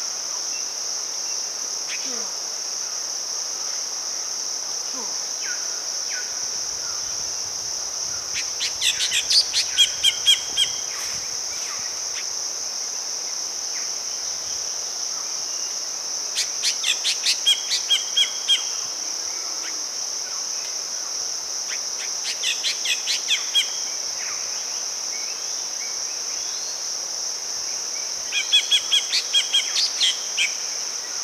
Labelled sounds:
Square-tailed Bulbul (Hypsipetes ganeesa)
- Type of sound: song